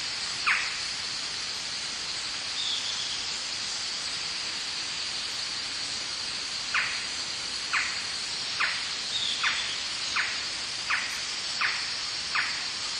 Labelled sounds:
Barred Forest Falcon (Micrastur ruficollis)
- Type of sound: call